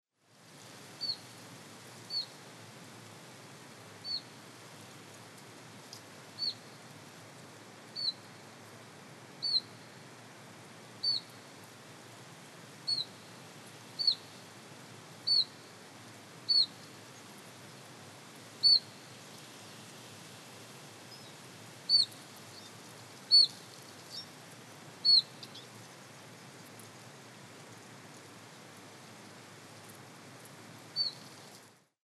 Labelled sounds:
Common Chiffchaff (Phylloscopus collybita)
- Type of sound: call
- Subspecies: tristis
- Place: Björn, Uppland, Sweden
- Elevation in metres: 0
- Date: 2015-09-26 11:00
- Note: ID uncertain, could also be a Thrush Nightingale. From an unattended recording session